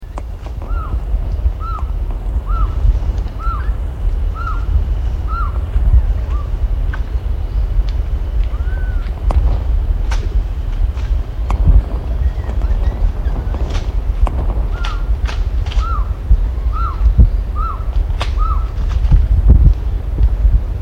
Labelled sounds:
Masked Trogon (Trogon personatus)
- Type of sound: call, song
- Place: Bellavista-Mindo road, Pichincha, Ecuador
- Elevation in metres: 1900
- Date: 1999-10-03 09:00